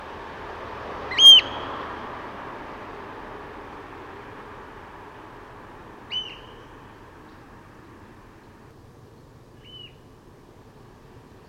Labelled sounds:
Eurasian Oystercatcher (Haematopus ostralegus)
- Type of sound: nocturnal flight call
- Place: Wendlohstraße (near Hamburg), Hamburg, Germany
- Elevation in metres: 10
- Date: 2021-04-20 01:30